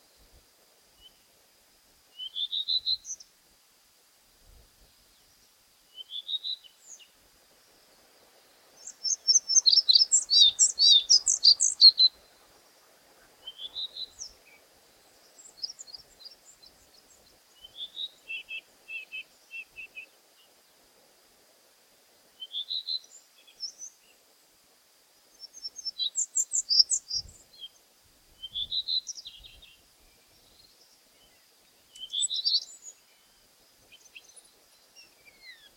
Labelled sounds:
Semicollared Flycatcher (Ficedula semitorquata)
- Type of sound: song